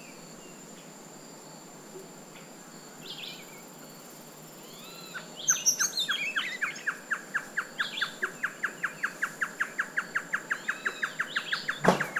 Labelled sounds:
Great Antshrike (Taraba major)
- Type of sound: song